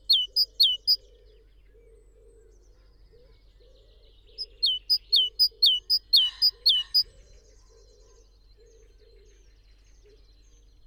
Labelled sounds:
Great Tit (Parus major)
- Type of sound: song